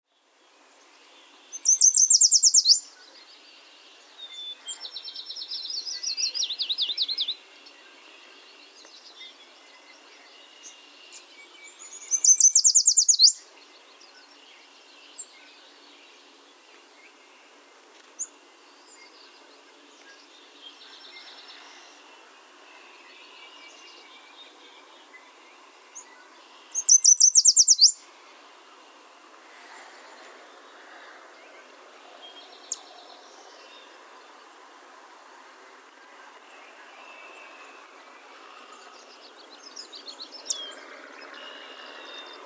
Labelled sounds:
American Yellow Warbler (Setophaga aestiva)
- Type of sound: call, song
- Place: Marais Léon-Provancher, Portneuf, Québec, Canada
- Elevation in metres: 10
- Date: 2017-05-20 06:42
- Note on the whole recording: Habitat: marsh, shrubland